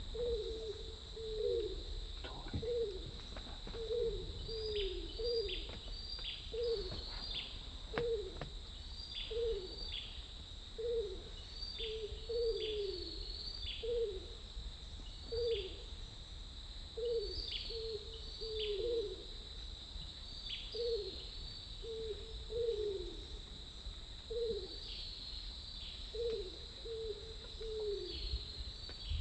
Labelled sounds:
Bornean Ground Cuckoo (Carpococcyx radiceus)
- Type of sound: call
- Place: Lower Kinabatangan River, Sabah, Borneo, Malaysia
- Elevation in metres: 10
- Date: 2022-12-14 08:10